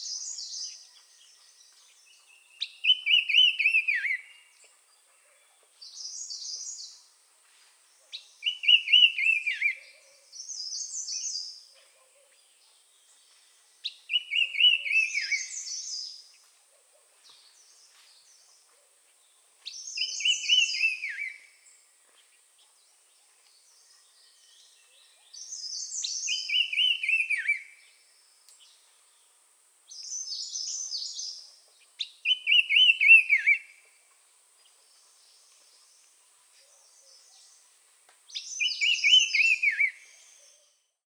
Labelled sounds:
Rufous-backed Sibia (Leioptila annectens)
- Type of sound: song